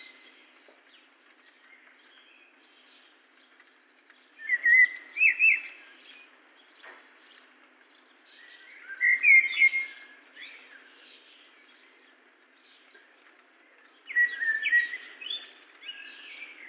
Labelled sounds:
Common Blackbird (Turdus merula)
- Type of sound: song